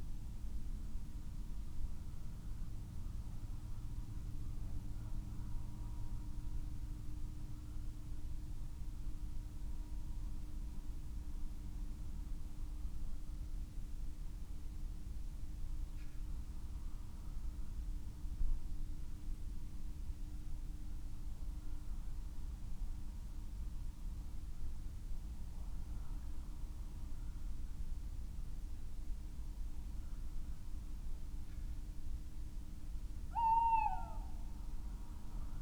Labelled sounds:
Tawny Owl (Strix aluco)